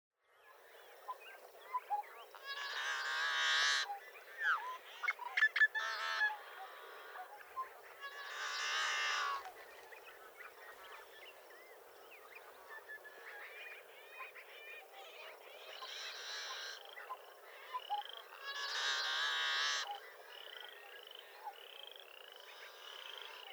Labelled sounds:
Yellow-headed Blackbird (Xanthocephalus xanthocephalus)
- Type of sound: call, song
- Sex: male
- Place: Camas National Wildlife Refuge, Idaho, United States
- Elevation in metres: 1500
- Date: 2011-06-05 11:00
- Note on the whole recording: in marsh, calls from background Yellow-headed Blackbirds